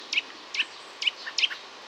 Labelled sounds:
Eurasian Nuthatch (Sitta europaea)
- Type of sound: call
- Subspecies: europaea
- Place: Tartu, Tartu City, Tartu maakond, Estonia
- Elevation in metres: 70
- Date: 2020-07-06 11:00